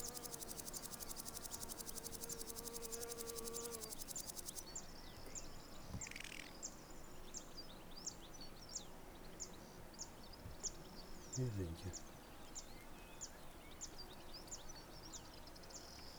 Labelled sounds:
Apulian Stone Grasshopper (Prionotropis appula)
- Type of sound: calling song
- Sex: male
- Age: adult
- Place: Basilicata, Lago di Acerenza;, loc 1, Italy
- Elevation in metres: 1
- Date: 2010-06-12 11:59